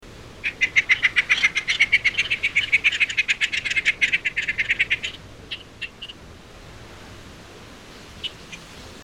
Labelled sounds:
Inca Tern (Larosterna inca)
- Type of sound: call
- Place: Pucusana, Lima, Peru
- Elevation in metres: 0
- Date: 2011-03-17 15:30
- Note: calls from a pair of birds as one flew and tried to feed the other